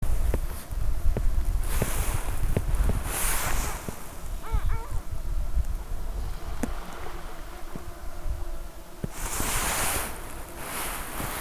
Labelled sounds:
Long-tailed Duck (Clangula hyemalis)
- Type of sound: call
- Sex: male
- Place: Momskiy Natsional'nyy Ulus, Sakha Republic, Russian Federation
- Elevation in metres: 500
- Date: 2021-06-14 11:00